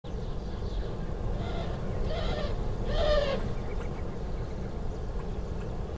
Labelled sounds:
Eurasian Collared Dove (Streptopelia decaocto)
- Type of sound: flight call
- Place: oualidia, el jadida, marruecos, Morocco
- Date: 2017-06-21
- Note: Grabado desde la casa donde unos amigos y yo nos alojábamos en un pueblecito costero rodeado de marismas y campos de cultivo